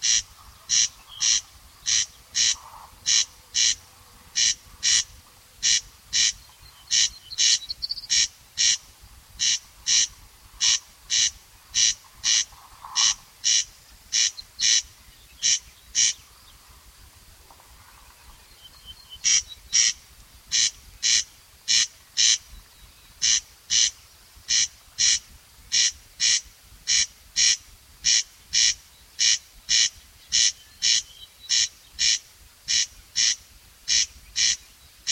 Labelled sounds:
Corn Crake (Crex crex)
- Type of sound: song